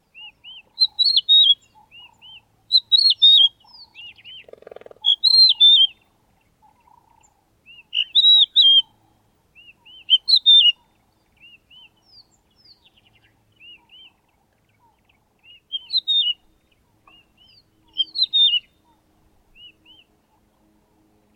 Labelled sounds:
Rufous-naped Lark (Mirafra africana)
- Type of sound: song
- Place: Nairobi National Park, Kenya
- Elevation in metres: 1500
- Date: 2017-04-16 12:00